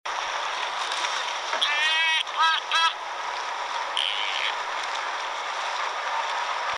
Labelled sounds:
Chatham Albatross (Thalassarche eremita)
- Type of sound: call
- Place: Chatham Islands: at sea near Pyramid Rock, New Zealand
- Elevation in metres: 0
- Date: 2000-12-06 09:00
- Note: sound taken off a video